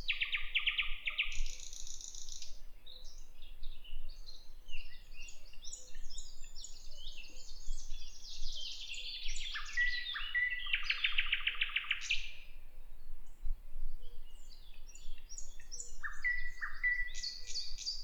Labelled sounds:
Thrush Nightingale (Luscinia luscinia)
- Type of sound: song